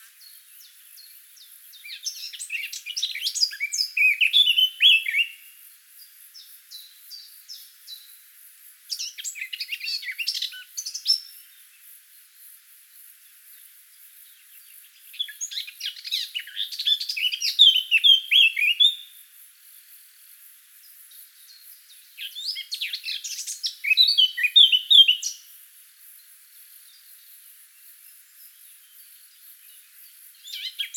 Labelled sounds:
Eurasian Blackcap (Sylvia atricapilla)
- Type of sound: song
- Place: Pau, Pyrénées-Atlantiques, Aquitaine, France
- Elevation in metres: 220
- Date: 2012-07-01 12:00